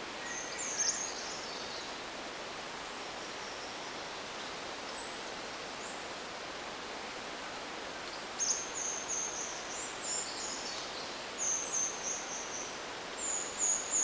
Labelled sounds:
Madagascar Mannikin (Lepidopygia nana)
- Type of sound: call